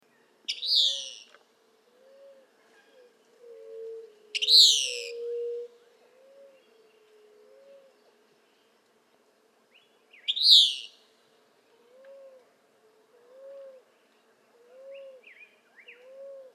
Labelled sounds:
Thick-billed Kingbird (Tyrannus crassirostris)
- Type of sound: call
- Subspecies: pompalis
- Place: Cañón Cieneguilla, Alamos, Sonora, MX, Mexico
- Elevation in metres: 500
- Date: 2019-07-25 07:06
- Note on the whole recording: calling from a high, exposed perch; interval altered at 0:10; chi-kveer calls (Pieplow)